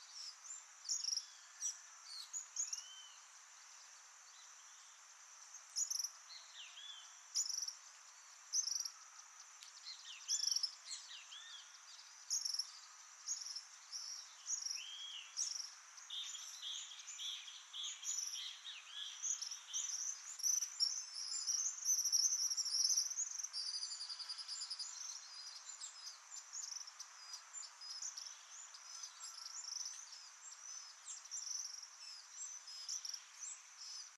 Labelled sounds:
Tropical Kingbird (Tyrannus melancholicus)
- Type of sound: Call